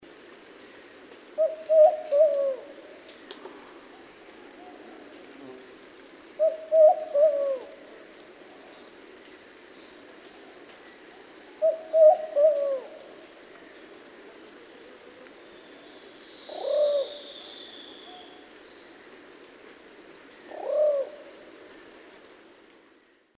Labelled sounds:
Plumbeous Pigeon (Patagioenas plumbea)
- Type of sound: call, song
- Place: Cristalino Jungle Lodge, MT, Brazil
- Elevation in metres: 250
- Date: 2003-11-27